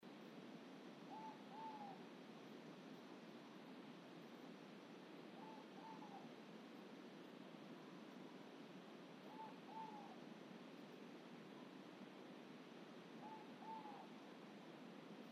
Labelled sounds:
Ivory-breasted Pitta (Pitta maxima)
- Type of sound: song
- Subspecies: morotaiensis
- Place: Morotai, km6 ne of Sidowa, North Maluku, Indonesia
- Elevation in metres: 420
- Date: 2014-09-07 11:52